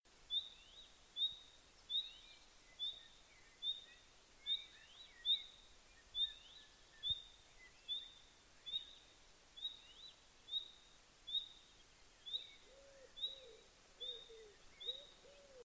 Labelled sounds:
Common Nightingale (Luscinia megarhynchos)
- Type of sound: call
- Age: adult
- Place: Ribera d'Ebre (near Ginestar), Tarragona, Catalonia, Spain
- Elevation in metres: 20
- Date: 2023-04-27 09:00